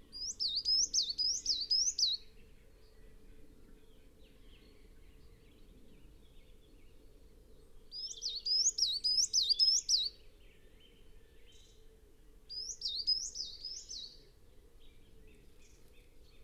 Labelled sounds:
Coal Tit (Periparus ater)
- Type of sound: call